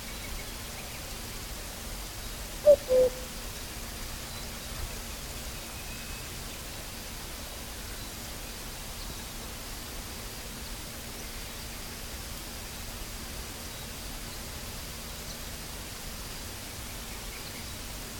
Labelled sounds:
Common Cuckoo (Cuculus canorus)
- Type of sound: song